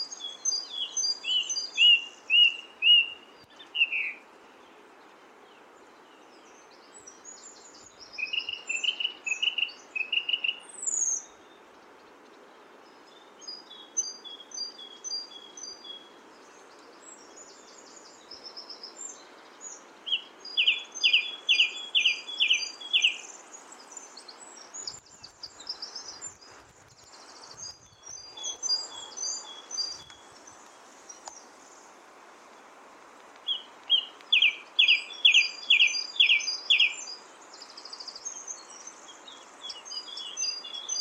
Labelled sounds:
Song Thrush (Turdus philomelos)
- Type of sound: song